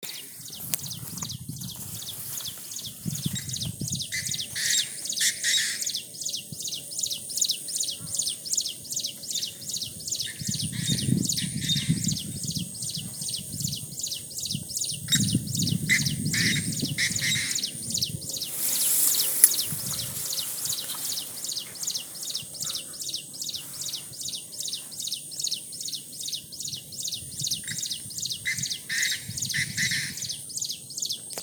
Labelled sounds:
Jungle Prinia (Prinia sylvatica)
- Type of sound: call
- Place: Haji Malang, Thane, Maharashtra, India
- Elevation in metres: 160
- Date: 2019-09-22 09:00